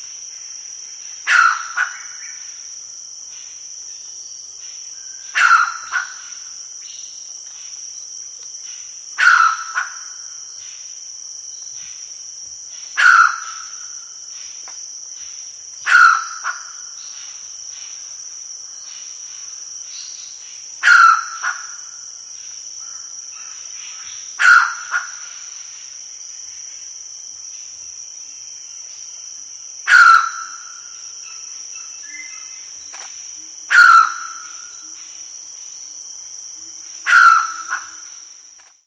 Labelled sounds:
Malayan Peacock-Pheasant (Polyplectron malacense)
- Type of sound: call